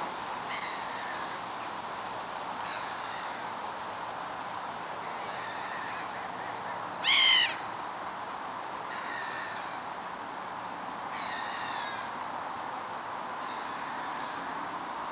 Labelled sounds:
Black-headed Gull (Chroicocephalus ridibundus)